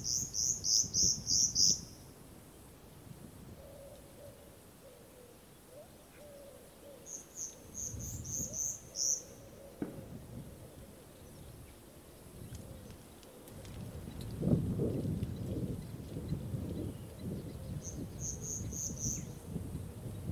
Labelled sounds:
Cyprus Wheatear (Oenanthe cypriaca)